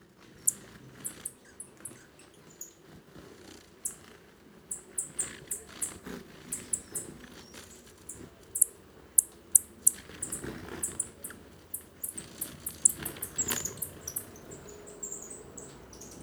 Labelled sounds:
Chestnut-breasted Coronet (Boissonneaua matthewsii)
- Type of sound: flight call
- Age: adult
- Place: ECOAN Lodge, Abra Patricia, Peru
- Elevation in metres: 2300
- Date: 2022-11-14 14:00